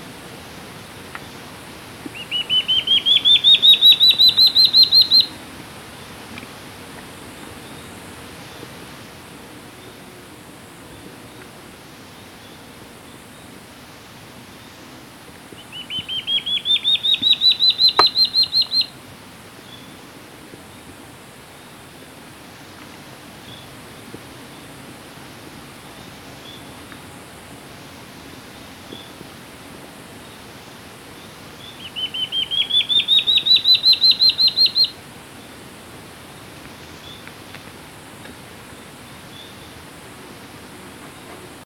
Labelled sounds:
Crescent-faced Antpitta (Grallaricula lineifrons)
- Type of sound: song